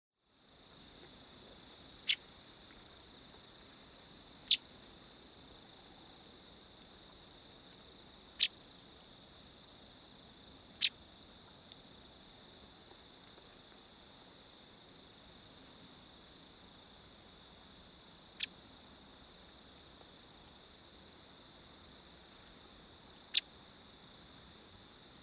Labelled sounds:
Sedge Wren (Cistothorus stellaris)
- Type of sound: call
- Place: River Lakes Conservation Area near Viera, Brevard Co, Florida, United States
- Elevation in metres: 0
- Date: 2016-12-08 07:51
- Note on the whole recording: in canal through ranch grasslands